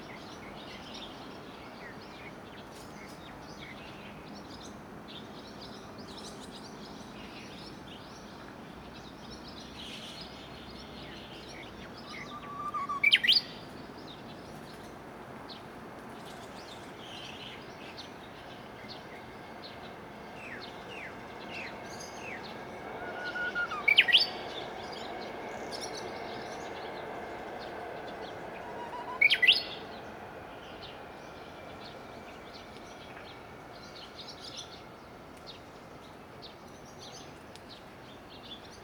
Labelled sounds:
Manchurian Bush Warbler (Horornis canturians)
- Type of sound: song